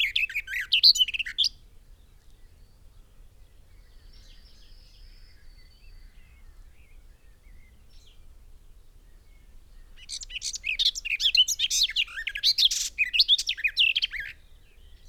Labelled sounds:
Garden Warbler (Sylvia borin)
- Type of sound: song